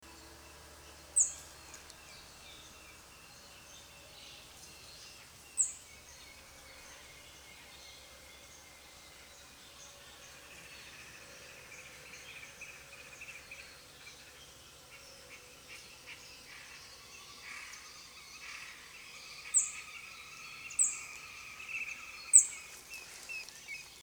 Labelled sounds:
African Pygmy Kingfisher (Ispidina picta)
- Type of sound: call
- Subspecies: picta
- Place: Gambela, trail from the Metu road to the Baro River, Ethiopia
- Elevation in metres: 460
- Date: 2014-12-16 15:50
- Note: natural vocalization; calls from a bird perched low in dense undergrowth of secondary forest